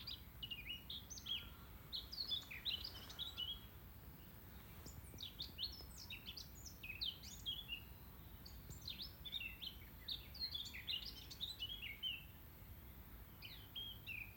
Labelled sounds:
Eurasian Blackcap (Sylvia atricapilla)